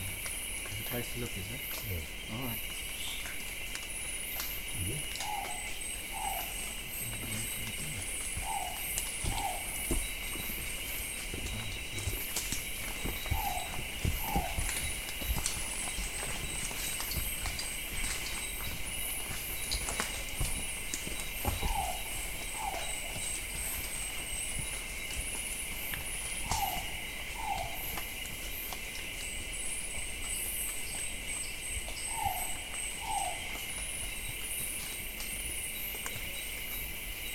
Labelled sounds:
Papuan Boobook (Ninox theomacha)
- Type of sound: song